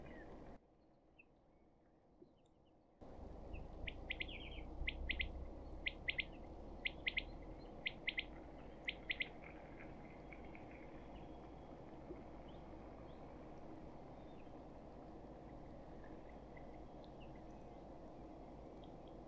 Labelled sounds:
Common Quail (Coturnix coturnix)
- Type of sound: song
- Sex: male
- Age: adult
- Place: Dumdalsslätten, Enköping Municipality, Uppsala County, Sweden
- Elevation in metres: 10
- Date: 2022-06-15 22:40